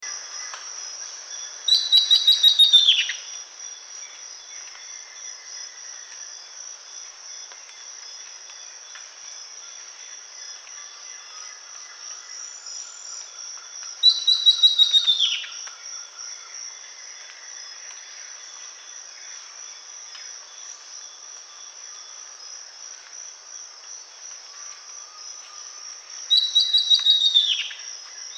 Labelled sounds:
Southern Chestnut-tailed Antbird (Sciaphylax hemimelaena)
- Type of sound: song
- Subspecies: hemimelaena
- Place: Villa Carmen Research Station, Peru
- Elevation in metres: 500
- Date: 2018-05-26 06:20